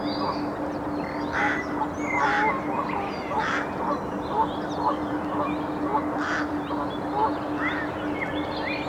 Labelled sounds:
Rook (Corvus frugilegus)
- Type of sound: flight call, nocturnal flight call
- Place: Saclay, Essonne, Île-de-France, France
- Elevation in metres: 150
- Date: 2018-04-06 01:00